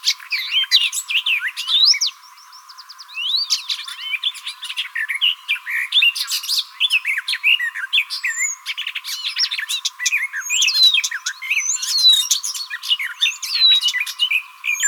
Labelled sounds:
Blyth's Reed Warbler (Acrocephalus dumetorum)
- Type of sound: song